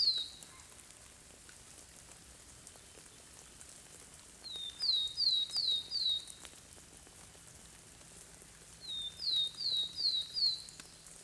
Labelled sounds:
Willow Tit (Poecile montanus)